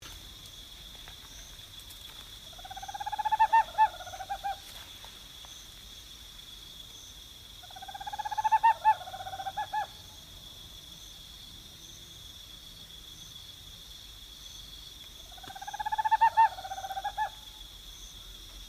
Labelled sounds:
Tropical Screech Owl (Megascops choliba)
- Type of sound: song
- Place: Sargento Cabral, Chaco, Argentina
- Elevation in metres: 80
- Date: 2016-11-18 21:00
- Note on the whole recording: Isolated cut from XC364769 to highlight the best quality section of typical song. 2 birds countersinging with each other. Amplified with Audacity